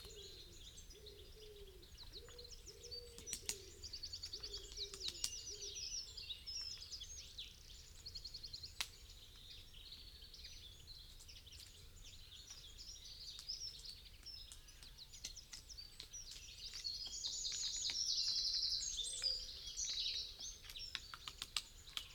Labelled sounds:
Great Spotted Woodpecker (Dendrocopos major)